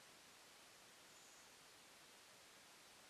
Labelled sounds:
Redwing (Turdus iliacus)
- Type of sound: nocturnal flight call
- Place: Sare, Pyrénées-Atlantiques, Nouvelle-Aquitaine, France
- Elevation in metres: 440
- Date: 2020-08-25 04:38